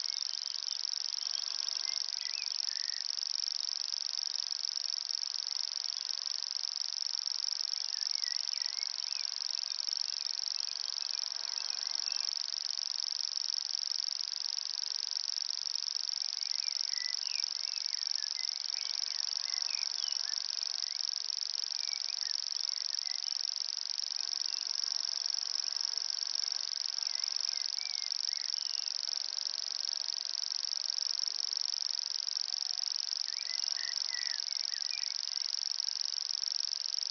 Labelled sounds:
Common Grasshopper Warbler (Locustella naevia)
- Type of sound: song